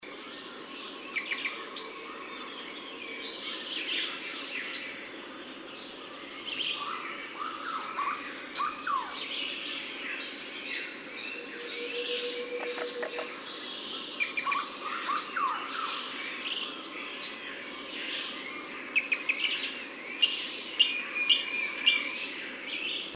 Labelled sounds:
Brown-breasted Bamboo Tyrant (Hemitriccus obsoletus)
- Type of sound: song,call, wing sounds
- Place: Parque Estadual Intervales. Barra Grande, Brazil
- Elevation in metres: 900
- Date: 2003-10-09 06:07
- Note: secondary montane forest - same bird as recorded in XC284188